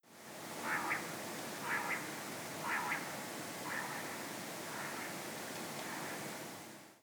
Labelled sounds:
Common Quail (Coturnix coturnix)
- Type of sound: nocturnal flight call
- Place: Cordes-sur-Ciel, Tarn, Occitanie, France
- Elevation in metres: 280
- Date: 2020-05-17 02:30